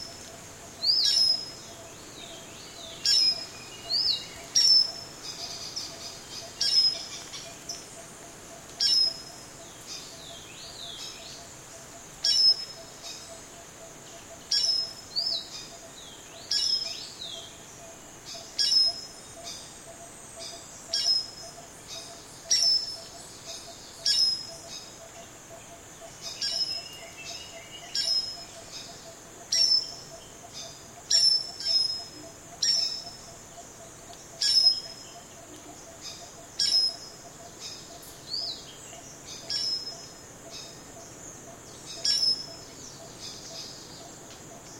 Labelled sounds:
Coleto (Sarcops calvus)
- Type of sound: song